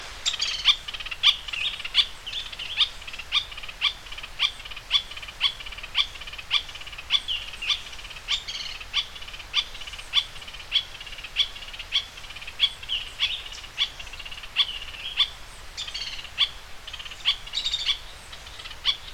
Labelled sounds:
Rufous-capped Spinetail (Synallaxis ruficapilla)
- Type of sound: song
- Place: Ubatuba - Pica Pau area, Sao Paulo, Brazil
- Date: 2004-07-25 10:00
- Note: ID certainty 100%. (Archiv. tape 324 side A track 29 seq. A)